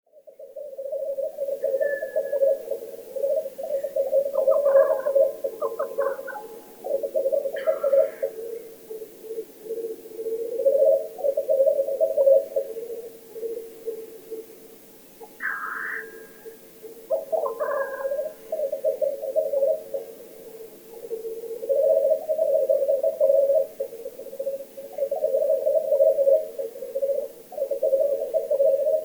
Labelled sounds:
Black Grouse (Lyrurus tetrix)
- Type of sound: song, sounds from mating play
- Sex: male
- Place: Furnes, Hosbjor, county of Hedmark, Norway
- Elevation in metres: 520
- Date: 2013-03-27 06:30